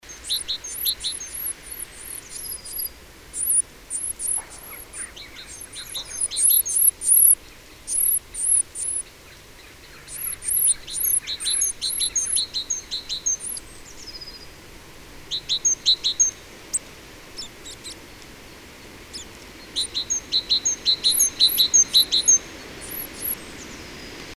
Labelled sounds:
Eurasian Blue Tit (Cyanistes caeruleus)
- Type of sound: alarm call, hostile
- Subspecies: caeruleus
- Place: Poland Jabłonna (near Gmina Jabłonna), Legionowo County, Masovian Voivodeship, Poland
- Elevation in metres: 80
- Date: 2013-03-03 16:30